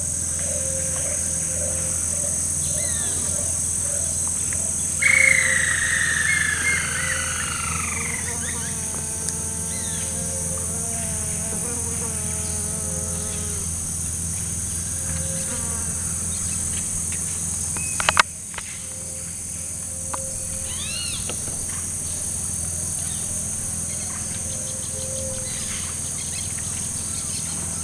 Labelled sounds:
Zimmer's Woodcreeper (Dendroplex kienerii)
- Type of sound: song
- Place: Otorongo Lodge, río Amazonas, Maynas, Loreto, Peru
- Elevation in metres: 90
- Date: 2019-05-05 08:00
- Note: Se observó a la especie en un bosque inundable, se empleó playback y se observó claramente a la especie, se desplazaba a media altura, en pareja. El canto se grabó por la mañana